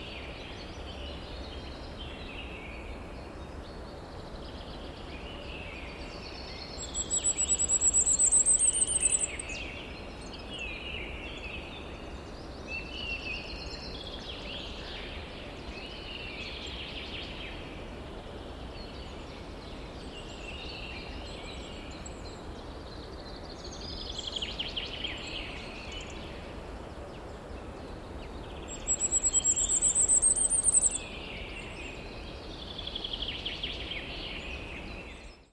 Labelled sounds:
Common Firecrest (Regulus ignicapilla)